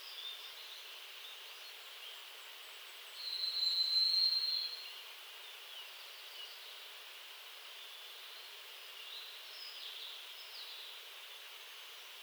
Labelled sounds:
Varied Thrush (Ixoreus naevius)
- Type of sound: song